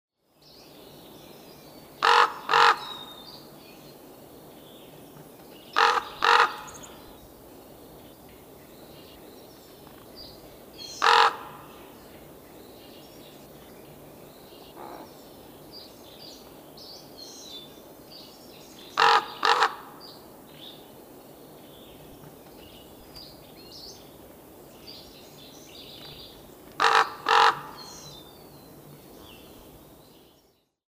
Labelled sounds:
Northern Raven (Corvus corax)
- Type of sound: call
- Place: Mount Laguna, Desert View Rd, San Diego County, California, United States
- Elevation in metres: 1800
- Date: 2020-06-15 06:10
- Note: perched on top of dead tree above second raven perched a little below